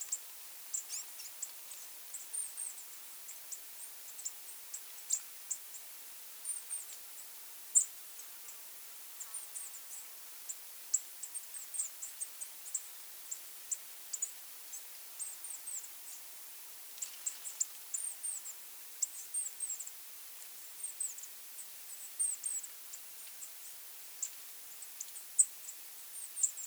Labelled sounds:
Yellow-scarfed Tanager (Iridosornis reinhardti)
- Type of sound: call